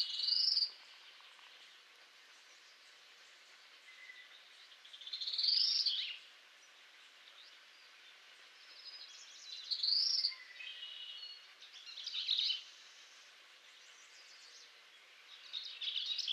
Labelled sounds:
Tropical Kingbird (Tyrannus melancholicus)
- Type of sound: call